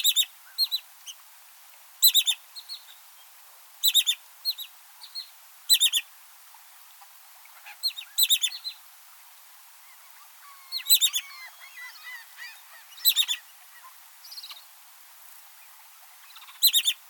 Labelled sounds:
Wood Sandpiper (Tringa glareola)
- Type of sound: call